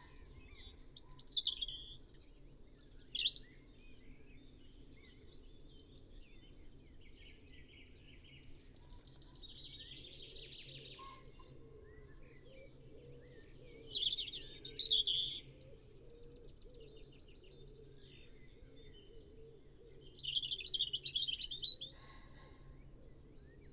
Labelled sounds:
European Robin (Erithacus rubecula)
- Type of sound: song